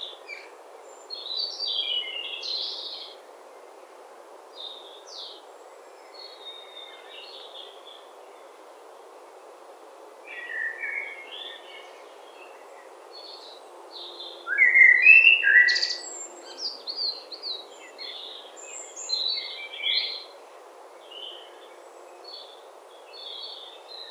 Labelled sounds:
Common Blackbird (Turdus merula)
- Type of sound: song